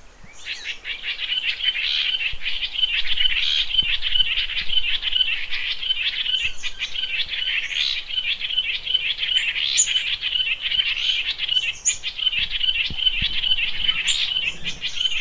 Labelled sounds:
Cape Batis (Batis capensis)